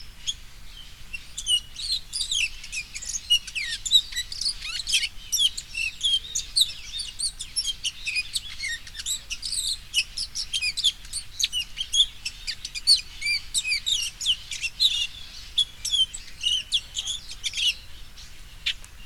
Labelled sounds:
Greyish Baywing (Agelaioides badius)
- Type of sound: song
- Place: Pantanal, Porto Jofre area, Mato Grosso, Brazil
- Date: 2005-07-29 12:00
- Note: ID certainty 100%. (Archiv. tape 377 side B track 22 seq. A)